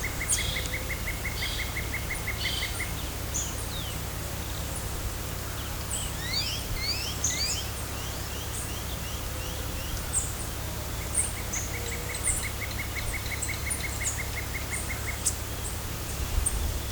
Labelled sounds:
Northern White-fringed Antwren (Formicivora intermedia)
- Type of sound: song